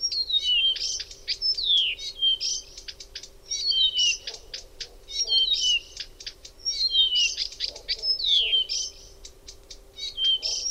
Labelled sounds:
Blyth's Reed Warbler (Acrocephalus dumetorum)